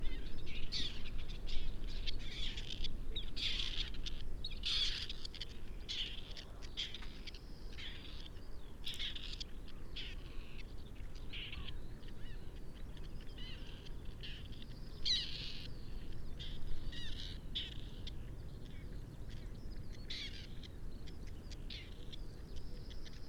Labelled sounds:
Grey Partridge (Perdix perdix)
- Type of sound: call, flight call, song
- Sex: female, male
- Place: Ryedale District (near Helperthorpe), North Yorkshire, England, United Kingdom
- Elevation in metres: 80
- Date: 2015-03-15 09:08
- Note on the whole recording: Grey partridge calls ... not filtered ... parabolic ... three birds ... two f one m ..? or two m one f ..? display ..? they hurtle round calling continually like demented clock work mice ... almost like a Dr Who episode ... lots of running ... noise and bluster ... first time close enough to record something